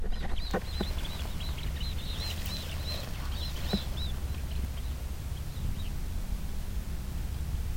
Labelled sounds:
Grey-crowned Rosy Finch (Leucosticte tephrocotis)
- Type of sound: call
- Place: Boulder Cutoff Rd, Jefferson County, Montana, United States
- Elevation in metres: 1400
- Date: 2015-10-17 15:29